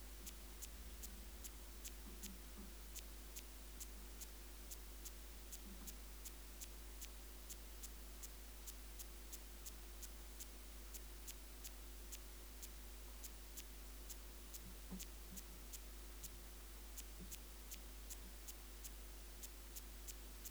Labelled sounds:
Raymond's Bush-cricket (Yersinella raymondii)
- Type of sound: calling song